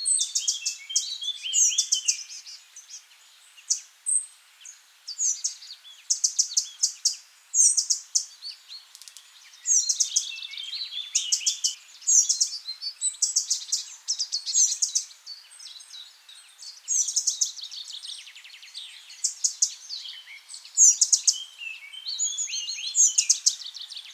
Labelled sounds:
Spotted Flycatcher (Muscicapa striata)
- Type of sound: alarm call